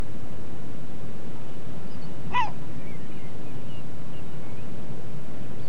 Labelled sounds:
Great Black-backed Gull (Larus marinus)
- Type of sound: flight call, yaps
- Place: Derrynafinnia, County Cork, Ireland
- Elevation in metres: 10
- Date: 2021-05-07 8:00